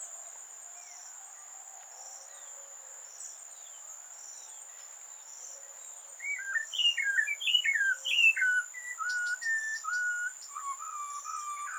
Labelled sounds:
Blue-shouldered Robin-Chat (Cossypha cyanocampter)
- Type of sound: song